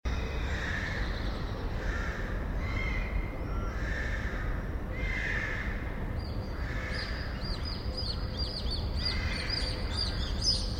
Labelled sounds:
Alpine Swift (Tachymarptis melba)
- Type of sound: flight call
- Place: Lyon, Rhône, Auvergne-Rhône-Alpes, France
- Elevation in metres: 170
- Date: 2020-04-25 07:00